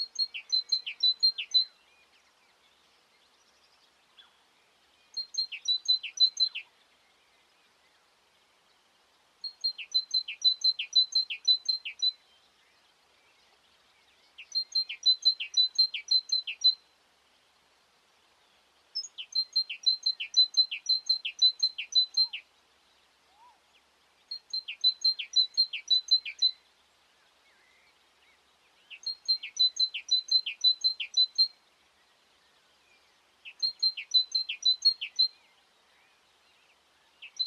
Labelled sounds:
Great Tit (Parus major)
- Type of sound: song